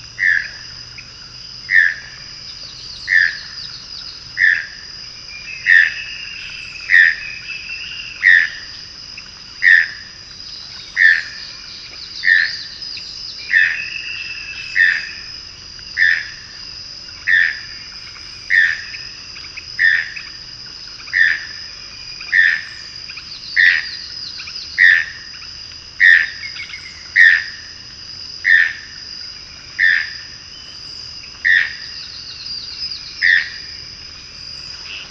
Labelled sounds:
Channel-billed Toucan (Ramphastos vitellinus)
- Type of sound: call